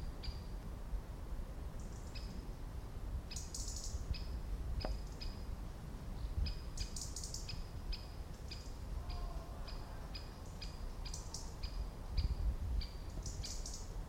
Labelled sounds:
European Robin (Erithacus rubecula)
- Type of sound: alarm call